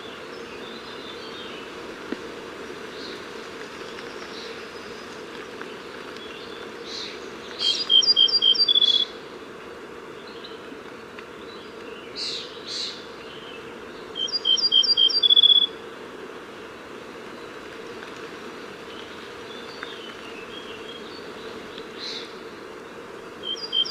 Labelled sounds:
Ortolan Bunting (Emberiza hortulana)
- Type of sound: song